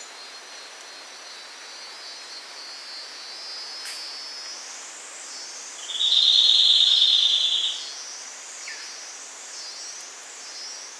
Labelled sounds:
Scalloped Antbird (Myrmoderus ruficauda)
- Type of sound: song